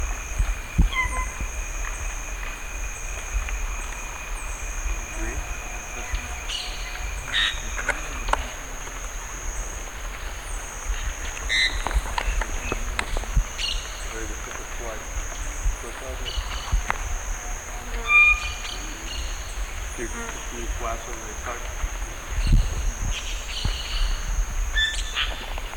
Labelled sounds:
Black-headed Parrot (Pionites melanocephalus)
- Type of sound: song
- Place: Rio Grande, Sierra de Imataca, Bolivar, Venezuela
- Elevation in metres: 320
- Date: 1994-07-16